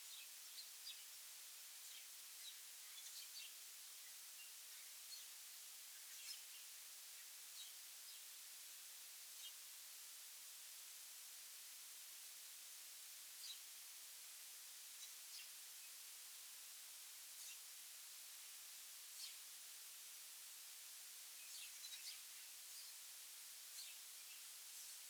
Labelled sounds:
Eurasian Tree Sparrow (Passer montanus)